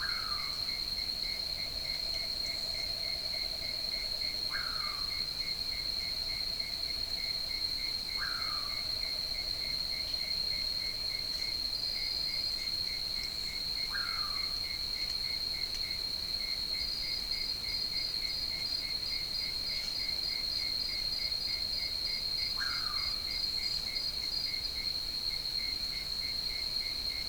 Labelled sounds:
Ocellated Poorwill (Nyctiphrynus ocellatus)
- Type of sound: song